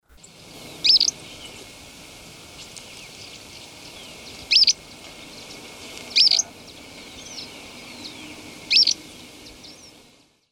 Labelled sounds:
Tufted Tit-Tyrant (Anairetes parulus)
- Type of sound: dawn song
- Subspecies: aequatorialis
- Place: Pichincha: 2 km E of Calacalí, Ecuador
- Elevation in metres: 2900